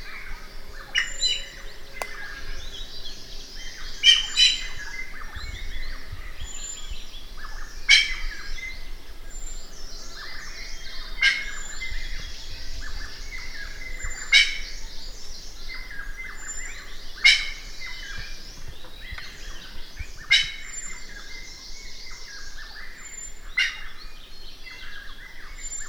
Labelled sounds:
Lady Amherst's Pheasant (Chrysolophus amherstiae)
- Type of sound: call